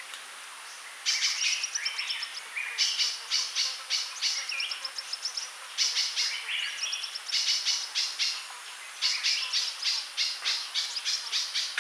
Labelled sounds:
Little Spiderhunter (Arachnothera longirostra)
- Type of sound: song